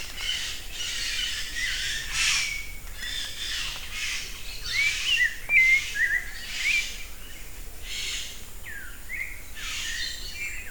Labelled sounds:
Clay-colored Thrush (Turdus grayi)